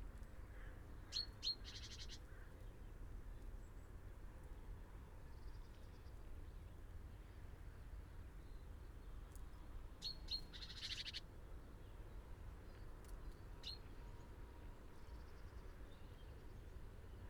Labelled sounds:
Great Tit (Parus major)
- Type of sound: call